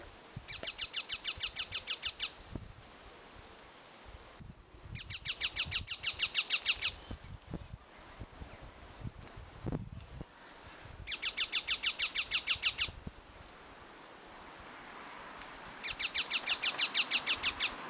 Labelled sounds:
Rose-ringed Parakeet (Psittacula krameri)
- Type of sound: call
- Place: Elmdon Park, Solihull, West Midlands, England, United Kingdom
- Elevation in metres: 100
- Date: 2021-07-29 16:30